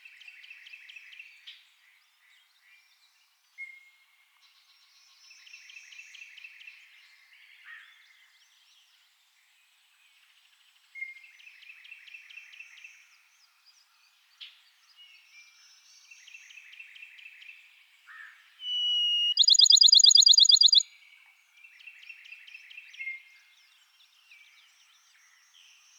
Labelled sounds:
Bachman's Sparrow (Peucaea aestivalis)
- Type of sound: song